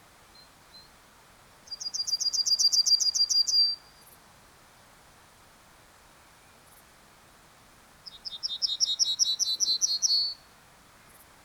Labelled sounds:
Yellowhammer (Emberiza citrinella)
- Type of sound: song
- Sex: male
- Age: adult
- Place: Arrondissement d'Oloron-Sainte-Marie (near Lescun), Pyrénées-Atlantiques, Nouvelle-Aquitaine, France
- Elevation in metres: 850
- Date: 2010-08-08 09:00